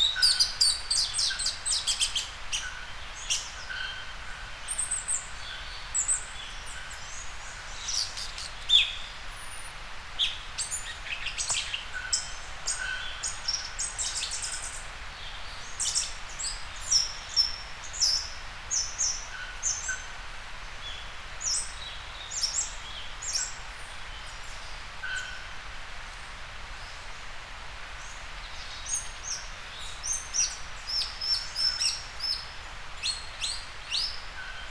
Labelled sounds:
Yellow-legged Thrush (Turdus flavipes)